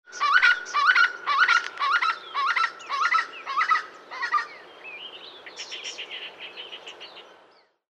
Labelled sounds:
Cape Spurfowl (Pternistis capensis)
- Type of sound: call
- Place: Kirstenbosch Botanical Garden, Cape Town, Western Cape, South Africa
- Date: 2017-10-02 09:00
- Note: Incomplete call